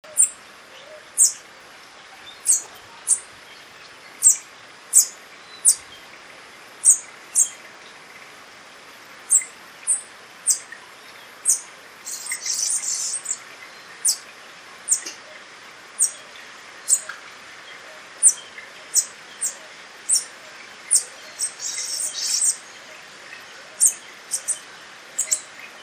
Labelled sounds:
Bananaquit (Coereba flaveola)
- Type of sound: song
- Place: Santa Rita do Novo Destino, Goiás, Chácara Jayrson, Brazil
- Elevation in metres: 500
- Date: 2018-09-23 12:15